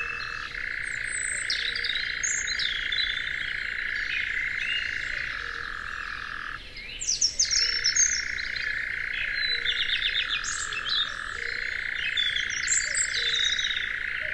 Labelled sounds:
European Nightjar (Caprimulgus europaeus)
- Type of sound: song